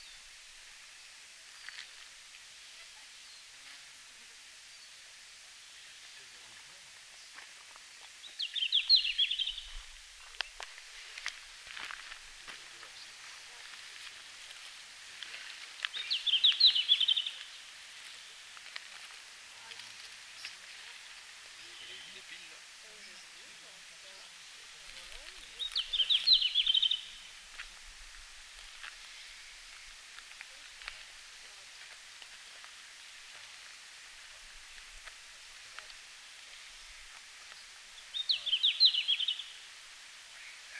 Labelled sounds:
Red-flanked Bluetail (Tarsiger cyanurus)
- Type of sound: song